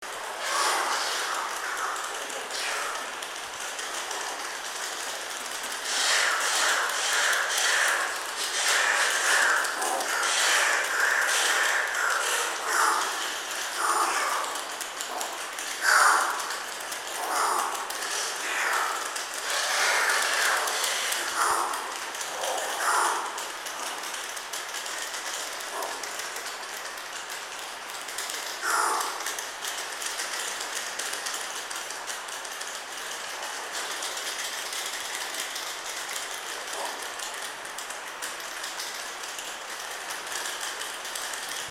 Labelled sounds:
Oilbird (Steatornis caripensis)
- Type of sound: call
- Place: Reserva Rio Claro [Gruta del Condor], Sonson, San Francisco, Antioquia, Colombia
- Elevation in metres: 300
- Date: 2010-01-22 08:00
- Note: inside a cave known as Gruta del Condor